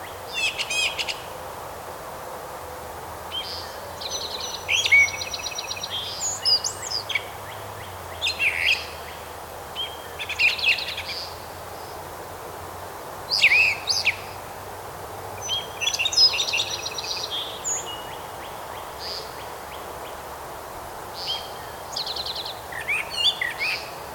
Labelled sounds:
Brown Thrasher (Toxostoma rufum)
- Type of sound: song